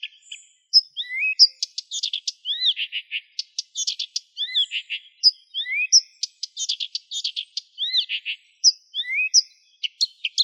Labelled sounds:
Blyth's Reed Warbler (Acrocephalus dumetorum)
- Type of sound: song